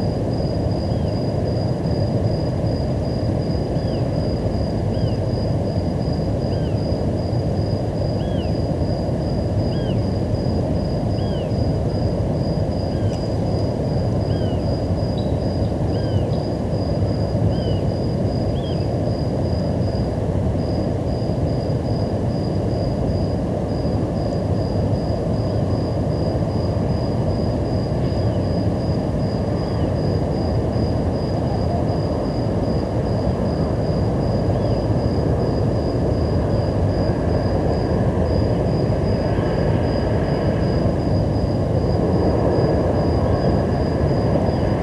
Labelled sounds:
Little Ringed Plover (Charadrius dubius)
- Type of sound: nocturnal flight call